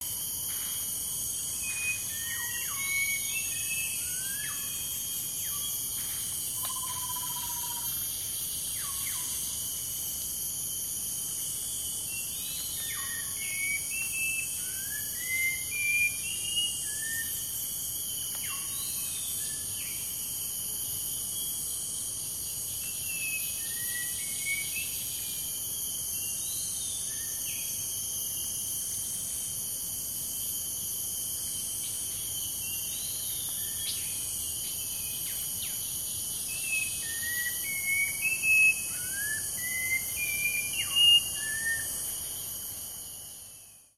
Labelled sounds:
Sooty-capped Babbler (Malacopteron affine)
- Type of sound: song
- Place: Bukit Rengit, Pahang, Malaysia
- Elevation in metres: 50
- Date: 2009-05-02 08:39